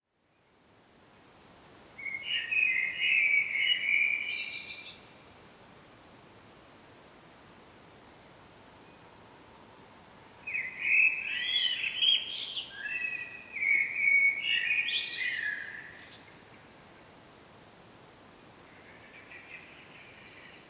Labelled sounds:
Common Blackbird (Turdus merula)
- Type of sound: alarm call, song
- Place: Santa Maria, Mato Santo Espírito(near Tavira), Tavira, Faro, Portugal
- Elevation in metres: 30
- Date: 2020-03-12 03:54